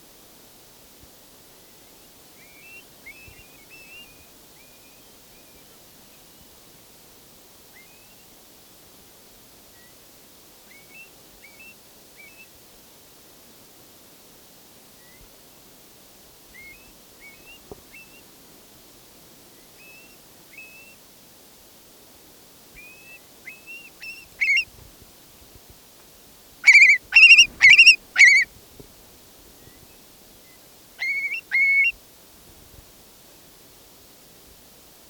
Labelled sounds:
Long-billed Curlew (Numenius americanus)
- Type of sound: alarm call, call
- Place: Ethridge, Toole County, Montana, United States
- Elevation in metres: 1100
- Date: 2017-05-30 19:47